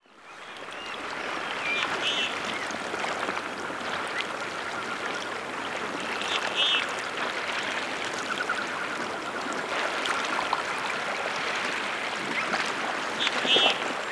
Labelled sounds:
Common Goldeneye (Bucephala clangula)
- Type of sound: call
- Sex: male
- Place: Kallvik, Helsinki, Uusimaa, Finland
- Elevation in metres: 0
- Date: 2021-03-26 06:50
- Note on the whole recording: Male display shouts and grunts by the sea. Ice breaking and melting